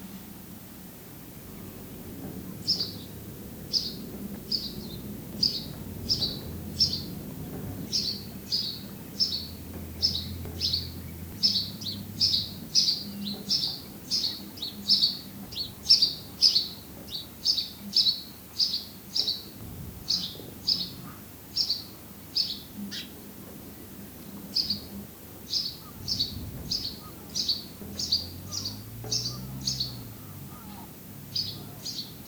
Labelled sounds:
House Sparrow (Passer domesticus)
- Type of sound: call, song
- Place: Dakhlet Nouadhibou, Mauritania
- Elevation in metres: 10
- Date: 2017-01-26 07:59